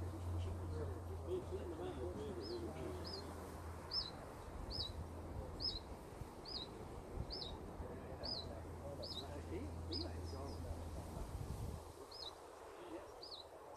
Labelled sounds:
Common Chiffchaff (Phylloscopus collybita)
- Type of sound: call